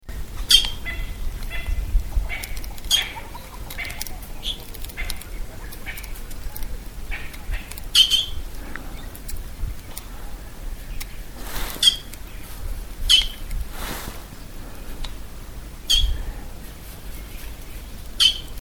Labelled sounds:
Rüppell's Parrot (Poicephalus rueppellii)
- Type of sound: call
- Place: Waterberg, Namibia
- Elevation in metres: 700
- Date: 2006-08-04 08:00